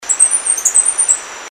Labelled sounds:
Orange-billed Sparrow (Arremon aurantiirostris)
- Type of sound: song
- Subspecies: aurantiirostris
- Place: Bosque del Rio Tigre Lodge, Osa Peninsula, Costa Rica
- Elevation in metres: 100
- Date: 2012-06-30